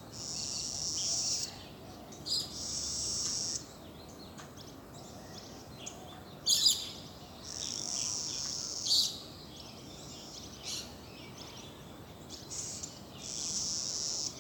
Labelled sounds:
Golden-headed Cisticola (Cisticola exilis)
- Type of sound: song